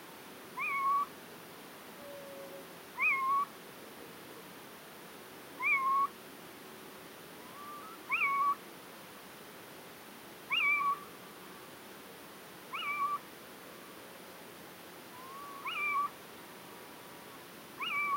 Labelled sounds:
Little Owl (Athene noctua)
- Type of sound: call